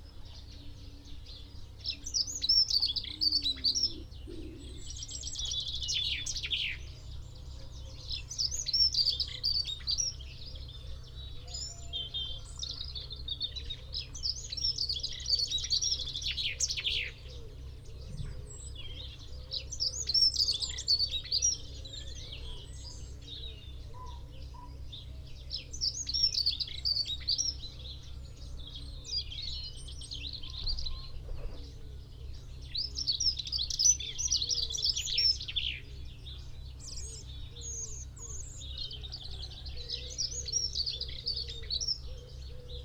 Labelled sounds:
Common Chaffinch (Fringilla coelebs)
- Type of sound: song